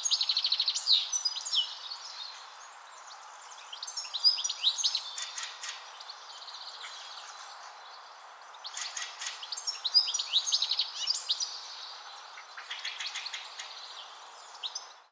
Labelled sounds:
European Goldfinch (Carduelis carduelis)
- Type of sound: song